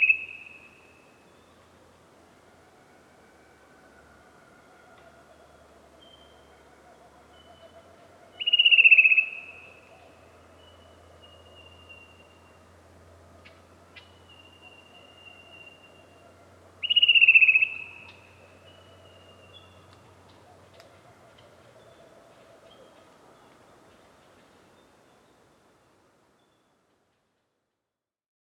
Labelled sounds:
Fan-tailed Cuckoo (Cacomantis flabelliformis)
- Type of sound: song